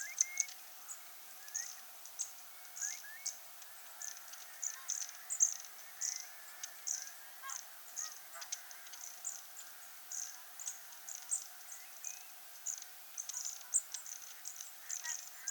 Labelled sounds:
Long-tailed Tit (Aegithalos caudatus)
- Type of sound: call